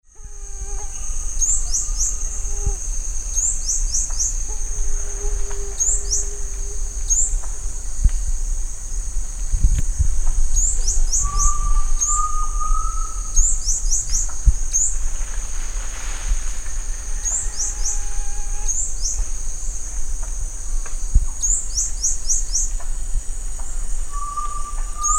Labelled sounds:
White-chinned Sapphire (Chlorestes cyanus)
- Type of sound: song
- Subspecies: rostrata
- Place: ARCC, Madre de Dios, Peru
- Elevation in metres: 150
- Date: 2009-07-29 15:15
- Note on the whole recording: Male at lek; at least 3 males usually present